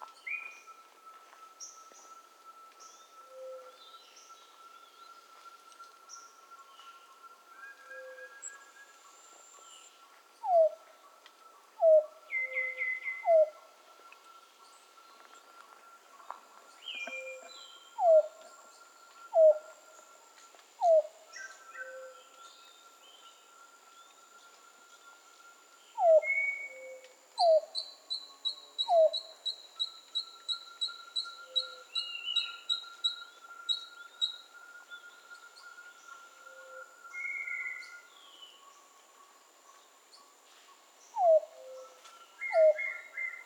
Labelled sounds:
Amazonian Antpitta (Hylopezus berlepschi)
- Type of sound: song